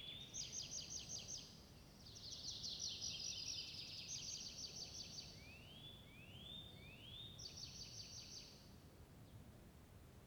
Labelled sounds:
Tree Pipit (Anthus trivialis)
- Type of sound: song